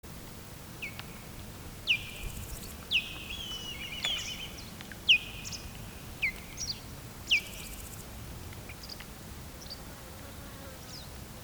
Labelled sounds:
Western Osprey (Pandion haliaetus)
- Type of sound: call
- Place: Yurinskiy Rayon, Mari El Republic, Russian Federation
- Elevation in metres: 70
- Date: 2019-08-21 10:30